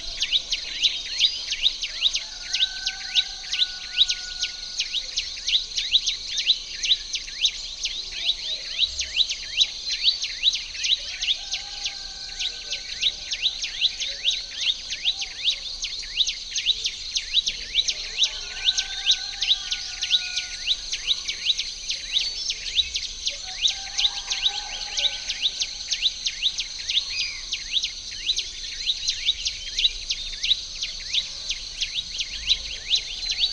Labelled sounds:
Common Tailorbird (Orthotomus sutorius)
- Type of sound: song